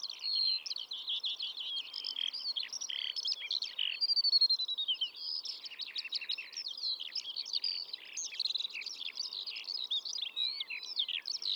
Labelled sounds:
Eurasian Skylark (Alauda arvensis)
- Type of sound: song